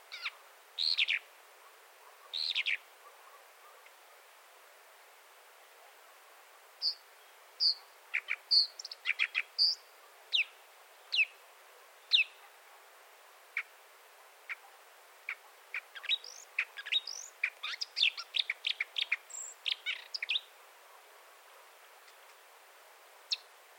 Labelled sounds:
Marsh Warbler (Acrocephalus palustris)
- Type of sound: song